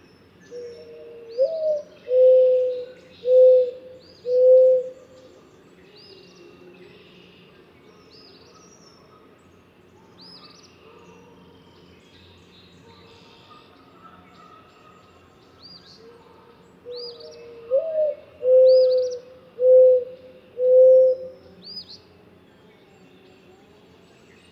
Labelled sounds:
Mourning Dove (Zenaida macroura)